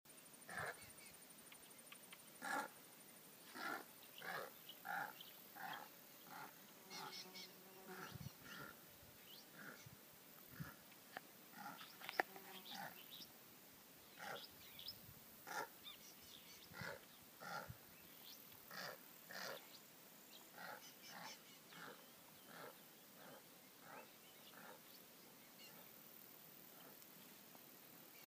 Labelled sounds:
Straw-necked Ibis (Threskiornis spinicollis)
- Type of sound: flight call
- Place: Willare, Western Australia, Australia
- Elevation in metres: 90
- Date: 2014-06-18 10:45
- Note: Flushed bird calling and circling overhead